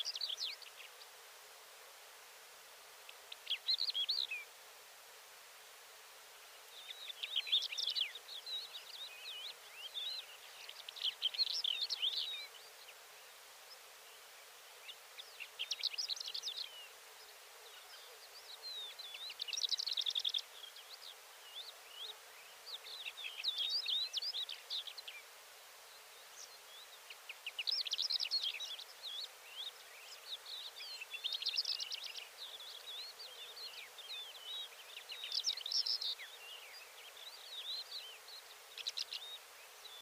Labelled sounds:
Greater Short-toed Lark (Calandrella brachydactyla)
- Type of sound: call